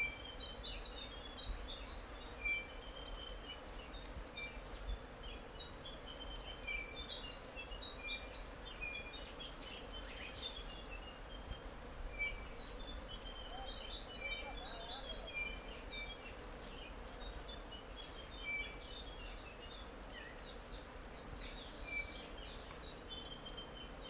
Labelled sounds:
Rote Leaf Warbler (Phylloscopus rotiensis)
- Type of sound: song